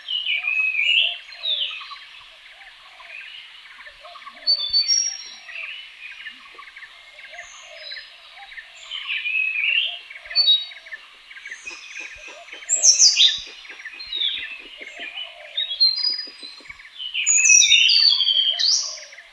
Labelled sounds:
Hill Blue Flycatcher (Cyornis whitei)
- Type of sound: song